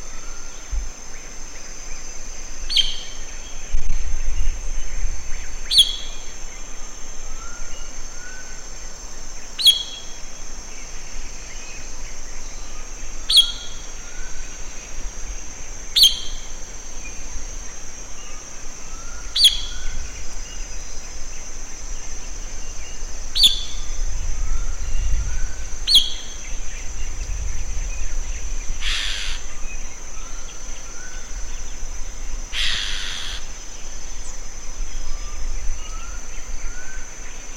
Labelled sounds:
Slender-billed Starling (Onychognathus tenuirostris)
- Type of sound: call